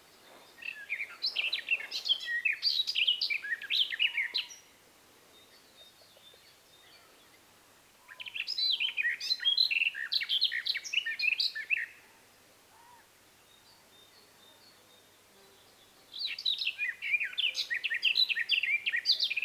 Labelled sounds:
Barred Warbler (Curruca nisoria)
- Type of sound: song